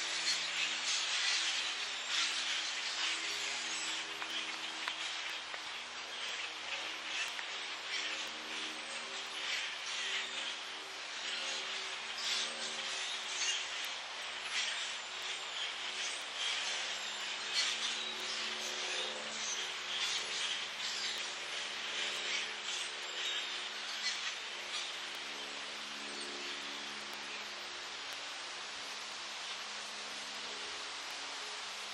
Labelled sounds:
Common Grackle (Quiscalus quiscula)